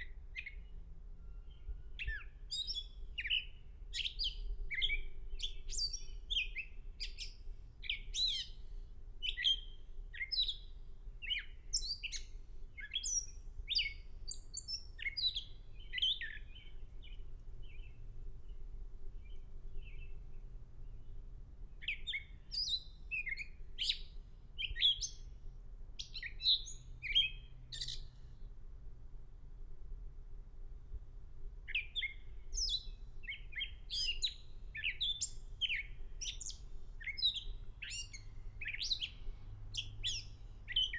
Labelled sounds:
Grey Catbird (Dumetella carolinensis)
- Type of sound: song